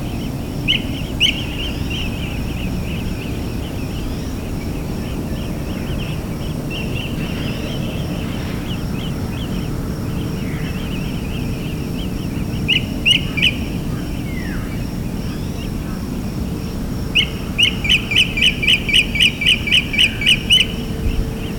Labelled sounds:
Blue-throated Bee-eater (Merops viridis)
- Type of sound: call